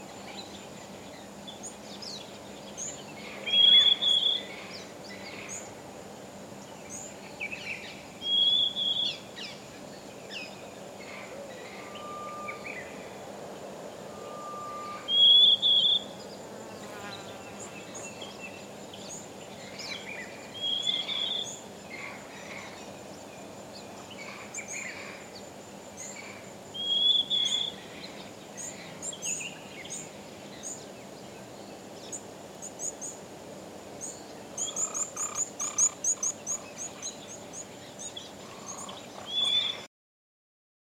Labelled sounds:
Grey Tit-Flycatcher (Myioparus plumbeus)
- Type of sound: song